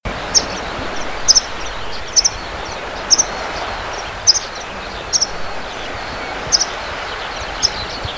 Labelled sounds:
Meadow Pipit (Anthus pratensis)
- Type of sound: call
- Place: Gedser Odde, Gedser Point, most southern point of Scandinavia, Denmark
- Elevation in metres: 10
- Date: 2013-06-08 04:57